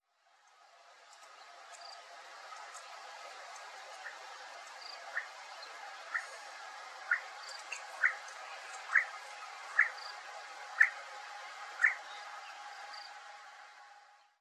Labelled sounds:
See-see Partridge (Ammoperdix griseogularis)
- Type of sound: call
- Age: adult
- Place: Geno protected area, Iran
- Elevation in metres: 950
- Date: 2019-04-29 09:00